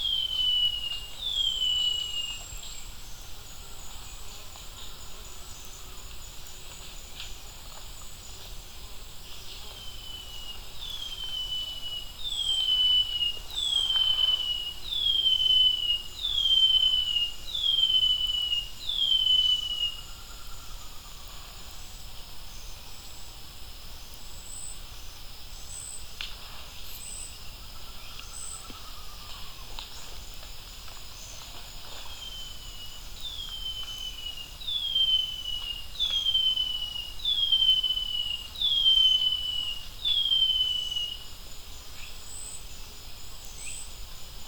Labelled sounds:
Brown-headed Greenlet (Hylophilus brunneiceps)
- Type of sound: song